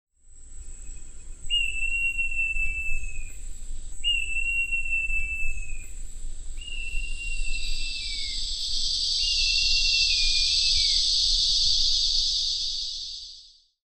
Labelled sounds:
Long-tailed Hawk (Urotriorchis macrourus)
- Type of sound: call
- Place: Ankasa NR, Ghana
- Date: 2022-03-26 08:00